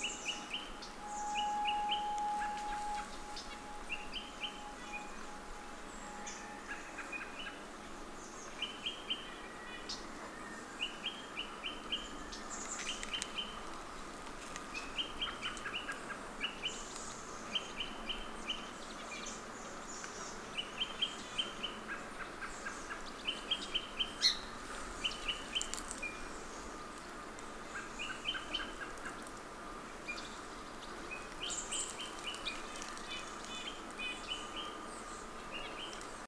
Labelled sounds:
Red Crossbill (Loxia curvirostra)